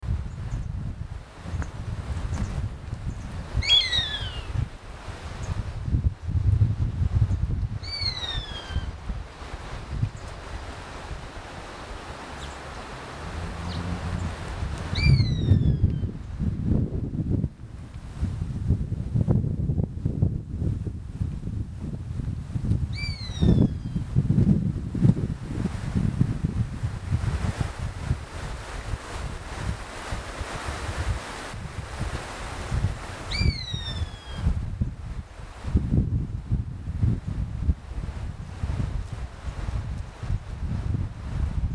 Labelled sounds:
Grey Hawk (Buteo plagiatus)
- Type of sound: alarm call
- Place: Kino Springs, Santa Cruz, Arizona, United States
- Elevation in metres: 1100
- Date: 2017-06-19 12:30
- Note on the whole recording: Tried to get a good recording on this windy day. Did not make any modifications. The bird was in the upper canopy of a cottonwood tree about 50 meters away. Could not see the bird but it was agitated from my walking up to the pond. There is likely a nest in the immediate area given how nice the riparian habitat is